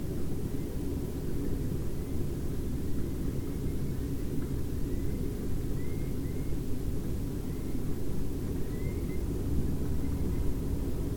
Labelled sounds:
Eurasian Curlew (Numenius arquata)
- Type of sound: nocturnal flight call
- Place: Great Britain (near Filey), North Yorkshire, England, United Kingdom
- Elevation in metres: 40
- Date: 2021-04-11 23:30
- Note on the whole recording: Flock (minimum 3)